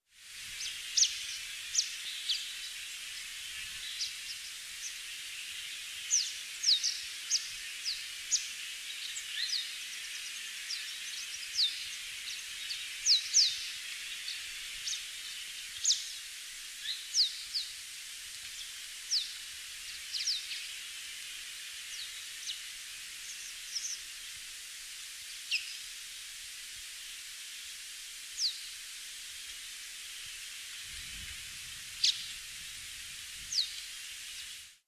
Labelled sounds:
Blue-and-white Swallow (Pygochelidon cyanoleuca)
- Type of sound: call
- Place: Villa Rica-Oxapampa road, Pasco, Peru
- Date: 2008-08-03 09:00
- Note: ID certainty 100%. (Archiv. tape 536 side A track 134 seq. A)